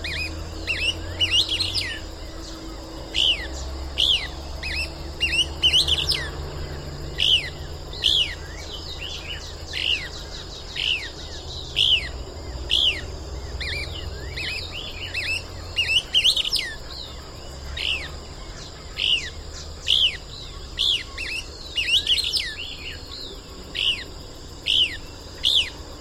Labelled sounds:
Couch's Kingbird (Tyrannus couchii)
- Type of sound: song